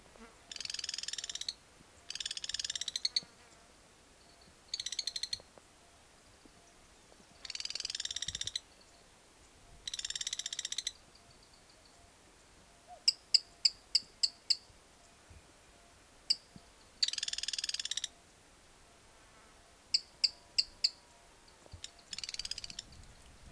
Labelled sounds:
Subdesert Brush Warbler (Nesillas lantzii)
- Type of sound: call
- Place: Anakao, Atsimo-Andrefana, Toliara Province, Madagascar
- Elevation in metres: 10
- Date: 2023-12-31 06:30